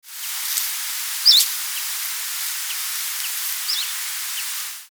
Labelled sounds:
Common Chiffchaff (Phylloscopus collybita)
- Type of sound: call, variant/autumn call
- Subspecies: collybita
- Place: Wanstead Flats, London, United Kingdom
- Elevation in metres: 15
- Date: 2009-10-18 10:25